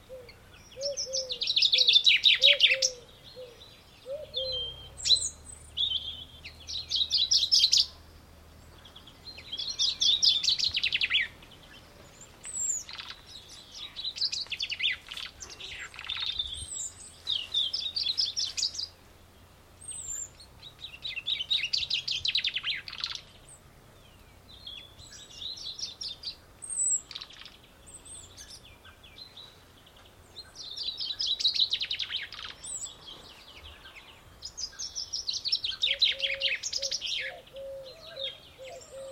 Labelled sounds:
Common Chaffinch (Fringilla coelebs)
- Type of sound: song
- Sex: male
- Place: Lower Moores, St Mary's, Isles of Scilly, England, United Kingdom
- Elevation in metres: 2
- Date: 2013-02-24 09:57
- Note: Same individual as XC122549 XC122548